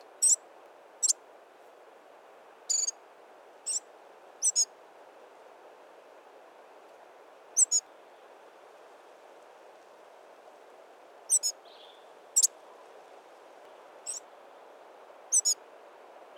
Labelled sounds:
African Dusky Flycatcher (Muscicapa adusta)
- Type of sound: song
- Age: adult
- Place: Ndlambe Local Municipality (near Emabaleni), Western District, Eastern Cape, South Africa
- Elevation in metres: 170
- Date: 2021-07-24 09:00
- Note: Bird responding to brief playback in a small clearing surrounded by very thick bush and a tall cliff on the edge of a stream in mid winter